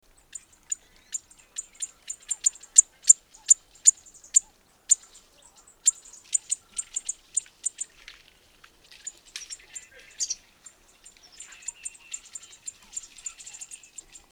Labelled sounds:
Purple Grenadier (Granatina ianthinogaster)
- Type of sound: call
- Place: Negele - Filtu Road, 32 km east of Negele, Ethiopia
- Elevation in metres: 1200
- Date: 2015-01-04 09:40